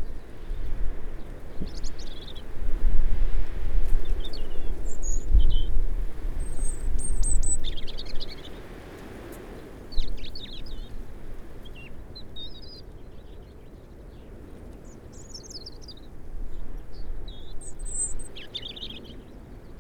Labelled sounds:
European Robin (Erithacus rubecula)
- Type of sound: song